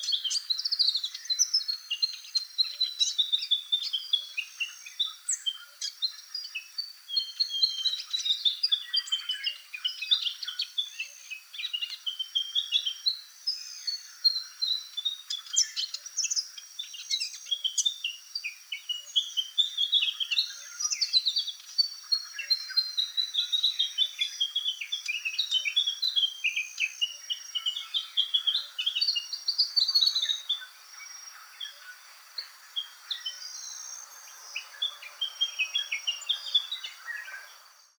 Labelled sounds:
Olive Sunbird (Cyanomitra olivacea)
- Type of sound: song